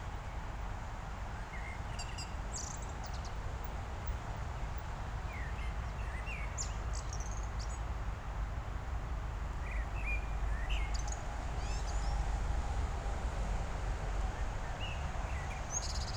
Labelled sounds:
Common Blackbird (Turdus merula)
- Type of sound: song